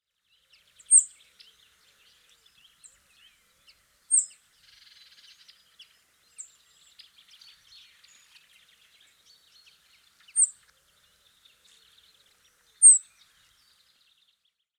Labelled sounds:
Rock Bunting (Emberiza cia)
- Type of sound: call
- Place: Serranía de Ronda (near Ronda), Málaga, Andalucía, Spain
- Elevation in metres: 1300
- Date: 2016-03-24 09:00